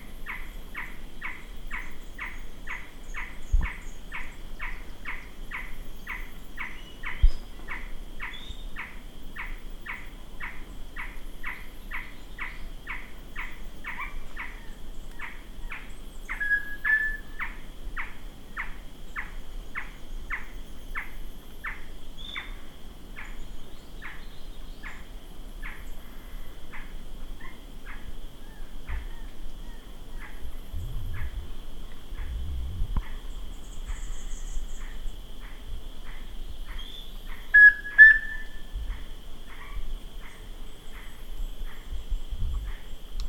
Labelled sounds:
Rufous-breasted Antthrush (Formicarius rufipectus)
- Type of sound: song